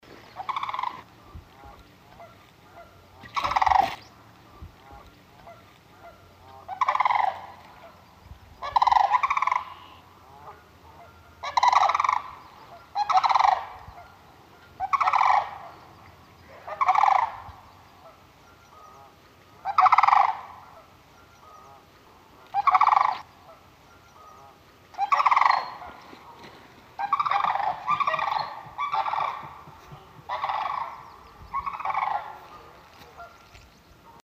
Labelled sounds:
Sandhill Crane (Antigone canadensis)
- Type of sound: call, duet
- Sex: female, male
- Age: adult
- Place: Harmony (near Niobe), Chautauqua County, New York, United States
- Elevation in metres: 440
- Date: 2022-04-30 10:30
- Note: 2 Birds at nest with days-old colt. Not normalized & No High pass Filter used